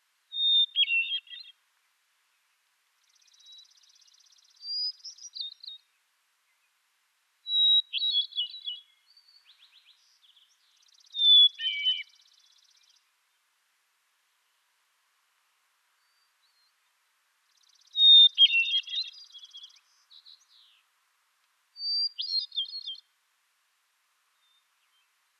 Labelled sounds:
Hermit Thrush (Catharus guttatus)
- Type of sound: song